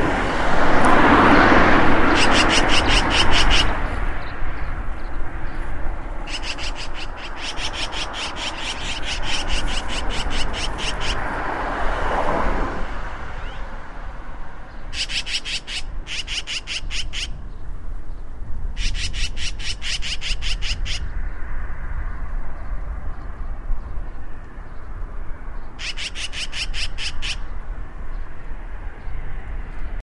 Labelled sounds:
Yellow-billed Magpie (Pica nuttalli)
- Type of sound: call